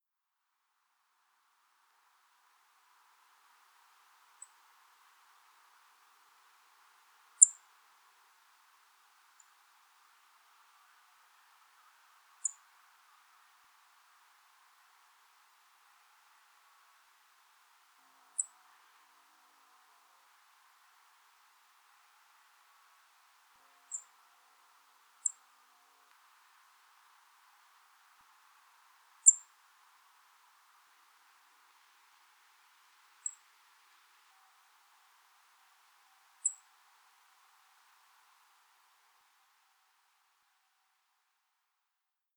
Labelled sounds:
Song Thrush (Turdus philomelos)
- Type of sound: flight call
- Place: Arnhem, Arnhem, Gelderland, Netherlands
- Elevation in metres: 10
- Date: 2017-10-16 22:00
- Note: Typical flightcalls